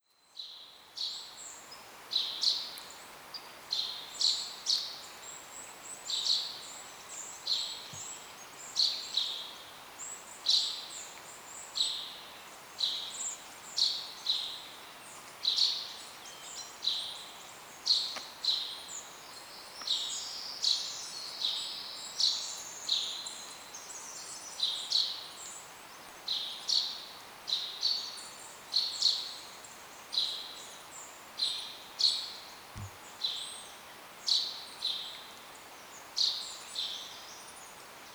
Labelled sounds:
Common Chaffinch (Fringilla coelebs)
- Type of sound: call
- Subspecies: coelebs
- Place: Valmaotsa, Tartu, Tartu maakond, Estonia
- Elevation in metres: 50
- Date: 2020-07-18 06:00